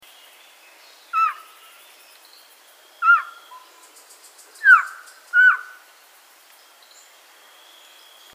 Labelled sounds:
Crested Quetzal (Pharomachrus antisianus)
- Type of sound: call
- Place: Abra Maruncunca, Puno, Peru
- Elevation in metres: 2050
- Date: 2009-11-08 16:50